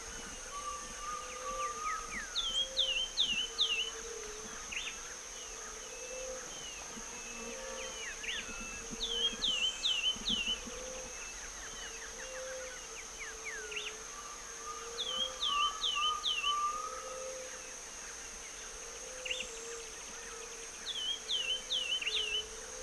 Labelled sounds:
Grey-eyed Greenlet (Hylophilus amaurocephalus)
- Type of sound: song, subsong
- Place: San Ramon (near San Ramón), Mamore, Beni Department, Bolivia
- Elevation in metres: 140
- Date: 2022-01-23 7:42
- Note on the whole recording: This is probably a distinct Beni Hilophilus Greenlet species because has NO grey eyes but also a different face pattern than Rufous-crowned Greenlet